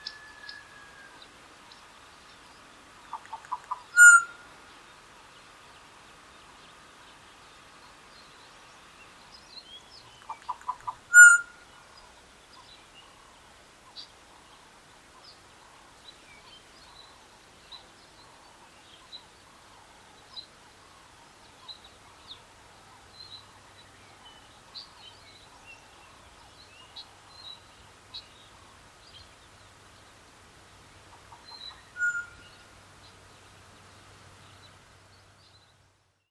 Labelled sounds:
Bokmakierie (Telophorus zeylonus)
- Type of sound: song
- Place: Rietvlei nr 2, Montagu, Western Cape, South Africa
- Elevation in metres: 440
- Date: 2017-09-15 09:59
- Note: kokokoko too! song phrase